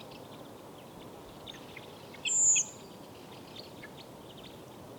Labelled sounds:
Redwing (Turdus iliacus)
- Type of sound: call, flight call
- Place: Cabranosa, Sagres, Vila do Bispo, Faro, Portugal
- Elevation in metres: 60
- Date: 2021-11-17 09:00
- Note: High-pass 250hz Noise-reduction -10db Normalized -15db